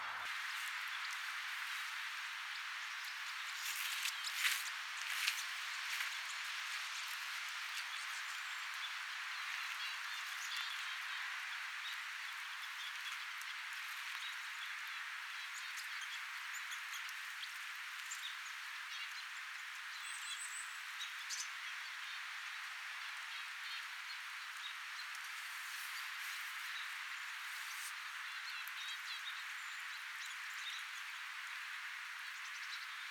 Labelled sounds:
Red Crossbill (Loxia curvirostra)
- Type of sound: call, flight call
- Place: Loveland Cemetery, Larimer County, Colorado, United States
- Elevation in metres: 1500
- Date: 2017-11-05 09:00
- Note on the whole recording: Among a mixed flock of crossbills feeding on cones in spruces